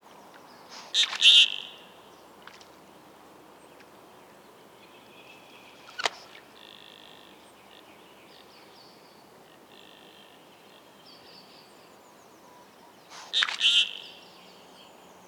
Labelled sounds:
Common Goldeneye (Bucephala clangula)
- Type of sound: call, wingflap
- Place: Highland, Scotland, United Kingdom
- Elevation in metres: 240
- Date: 1993-04-11 07:00